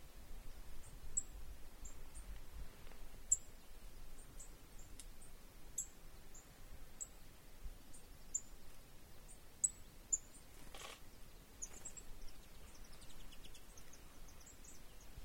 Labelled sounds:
Black-backed Bush Tanager (Urothraupis stolzmanni)
- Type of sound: call